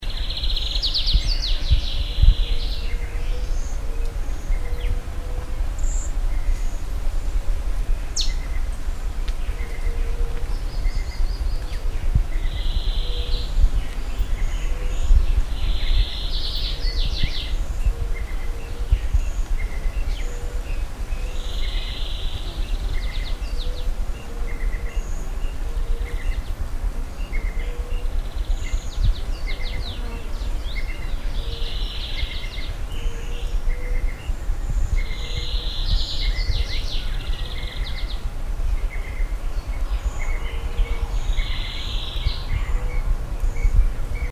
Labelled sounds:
Lesson's Seedeater (Sporophila bouvronides)
- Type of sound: song
- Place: Parque Nacional Natural Macuira, Colombia
- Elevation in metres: 500
- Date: 2005-07-05 08:00